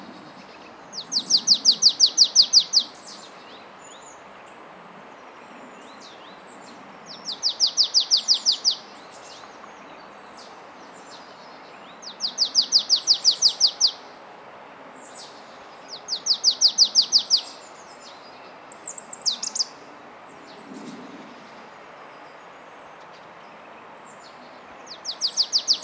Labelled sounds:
Marsh Tit (Poecile palustris)
- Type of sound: call, song
- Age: adult
- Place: Rheinisch-Bergischer Kreis, Diepentalsperre, Germany
- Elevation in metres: 110
- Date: 2024-01-30 11:46